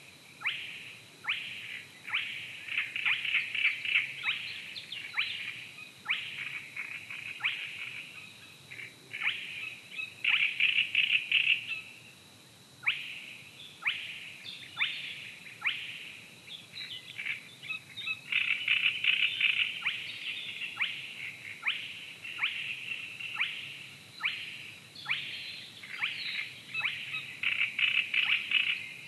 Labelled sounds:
Great Reed Warbler (Acrocephalus arundinaceus)
- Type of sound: song